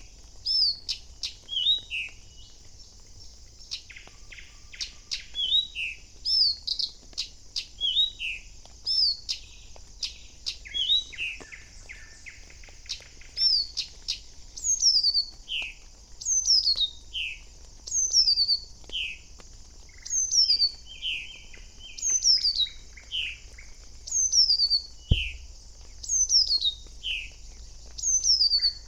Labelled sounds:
Blyth's Reed Warbler (Acrocephalus dumetorum)
- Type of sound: song